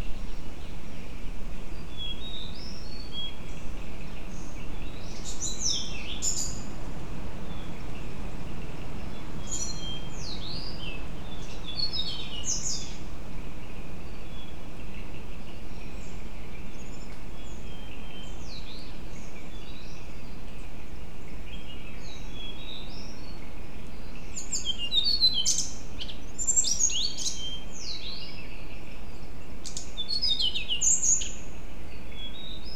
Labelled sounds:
White-bellied Blue Robin (Sholicola albiventris)
- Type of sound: song